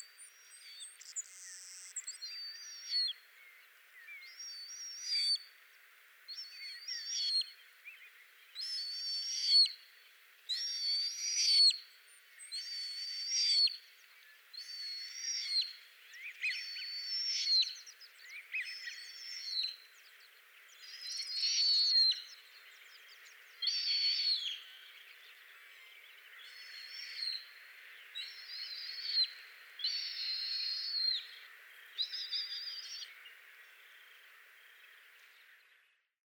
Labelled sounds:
Caspian Tern (Hydroprogne caspia)
- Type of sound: flight call